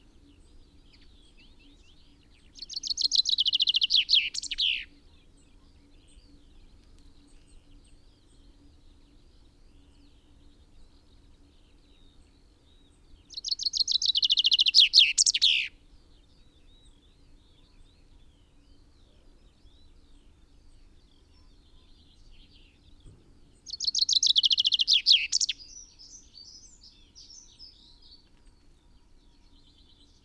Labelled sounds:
Common Chaffinch (Fringilla coelebs)
- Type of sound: song
- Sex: male
- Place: Ryedale District (near Helperthorpe), North Yorkshire, England, United Kingdom
- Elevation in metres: 80
- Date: 2014-04-10 06:42